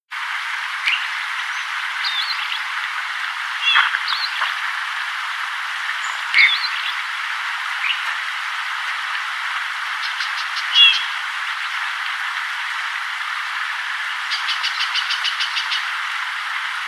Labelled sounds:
Yellow-breasted Chat (Icteria virens)
- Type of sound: call, song
- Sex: male
- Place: Puente San Nicolas, Carretera 16-La Colorada a Yécora, Sonora, Mexico
- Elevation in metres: 650
- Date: 2015-08-15 13:30
- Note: Same recording as Sulphur-bellied Flycatcher XC292297. Riparian vegetation along river surrounded by tropical deciduous forest. Amplification, low and high pass filters used in Audacity